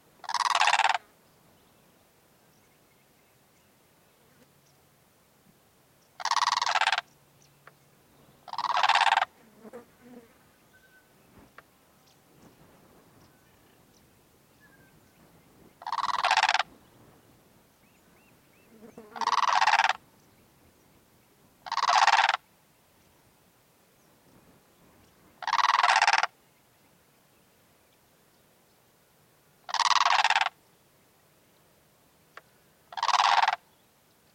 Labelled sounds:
Blue Crane (Grus paradisea)
- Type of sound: call